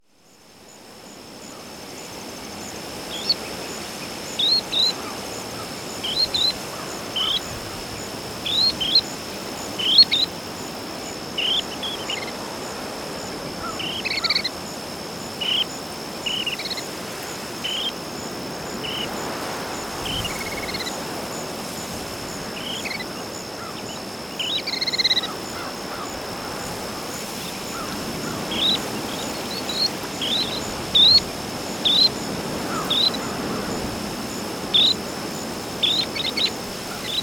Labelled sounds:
Least Sandpiper (Calidris minutilla)
- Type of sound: call
- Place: PEI National Park, Brackley Marsh, Canada
- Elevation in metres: 0
- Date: 2021-08-06 08:03